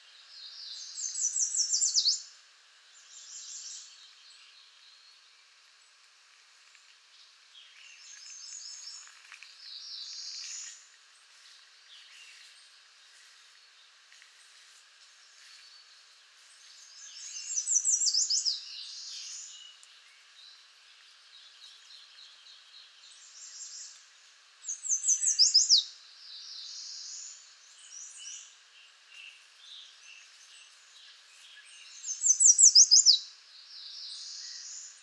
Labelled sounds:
American Yellow Warbler (Setophaga aestiva)
- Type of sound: song
- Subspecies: aestiva
- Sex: male
- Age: adult
- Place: McCormack Lake, Mark Twain NF, MO, United States
- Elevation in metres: 180
- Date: 2023-05-11 08:58